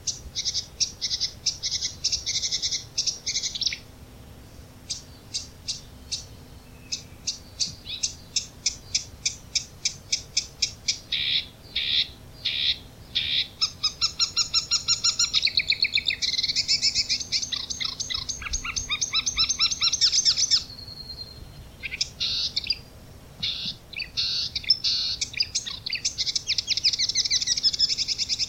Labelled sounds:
Marsh Warbler (Acrocephalus palustris)
- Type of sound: song